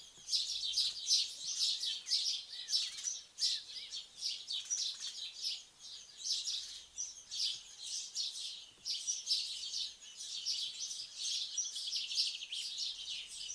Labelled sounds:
House Sparrow (Passer domesticus)